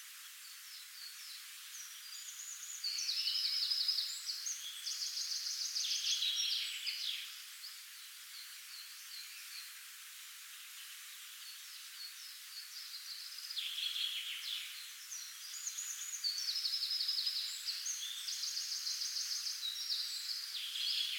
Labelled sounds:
Eurasian Wren (Troglodytes troglodytes)
- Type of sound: song